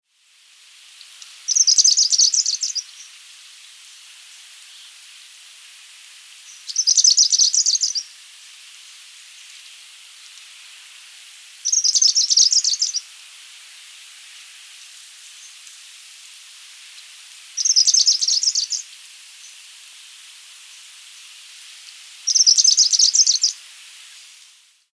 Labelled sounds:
Black-throated Flowerpiercer (Diglossa brunneiventris)
- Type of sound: song
- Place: Valle Chaca, I Region, Chile
- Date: 2002-11-02